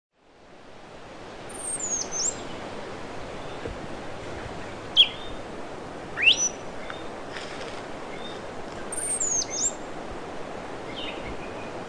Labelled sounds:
Scaly-breasted Thrasher (Allenia fusca)
- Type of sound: call
- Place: Guadalupe Island, Lesser Antilles, France
- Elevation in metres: 75
- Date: 2008-04-20